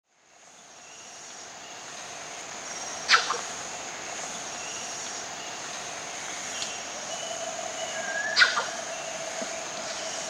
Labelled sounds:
Philippine Coucal (Centropus viridis)
- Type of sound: call
- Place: Angat, Luzon, Philippines